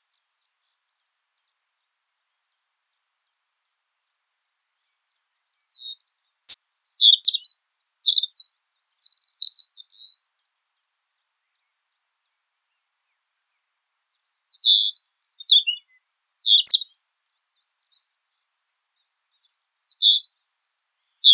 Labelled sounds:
European Robin (Erithacus rubecula)
- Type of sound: song